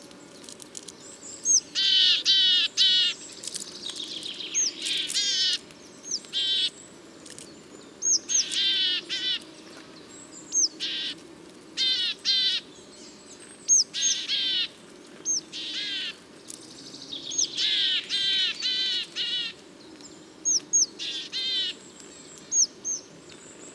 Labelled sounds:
Willow Tit (Poecile montanus)
- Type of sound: call
- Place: Kurmenes pagasts, Latvia
- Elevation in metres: 50
- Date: 2005-07-09 07:21